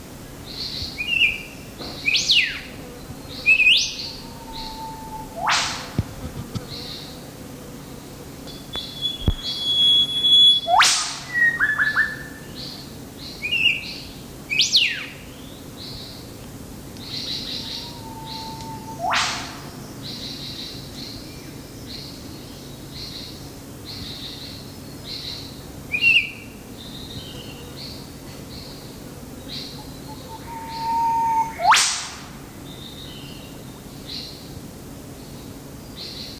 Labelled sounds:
Eastern Whipbird (Psophodes olivaceus)